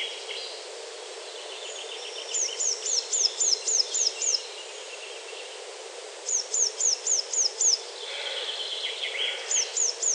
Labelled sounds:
Eurasian Blue Tit (Cyanistes caeruleus)
- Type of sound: song